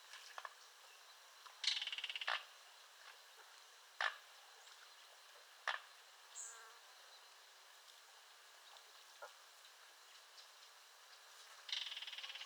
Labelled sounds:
Belted Kingfisher (Megaceryle alcyon)
- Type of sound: call